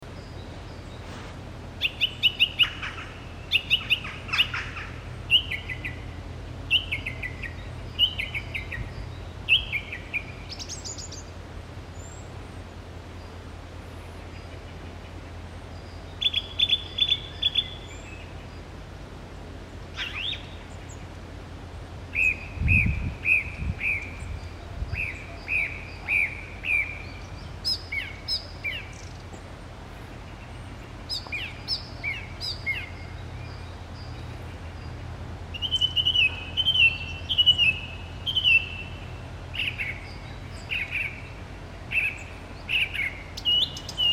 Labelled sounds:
Song Thrush (Turdus philomelos)
- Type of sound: song
- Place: Wilhelmshaven, Niedersachsen, Germany
- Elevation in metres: 0
- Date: 2015-03-15 16:51